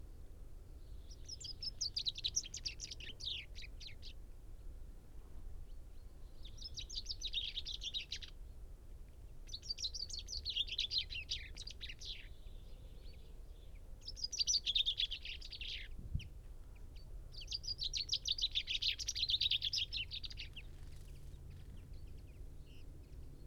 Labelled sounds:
Common Chaffinch (Fringilla coelebs)
- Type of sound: song
- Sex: male
- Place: Ryedale (near West Lutton), North Yorkshire, England, United Kingdom
- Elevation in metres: 100
- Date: 2015-02-07 08:40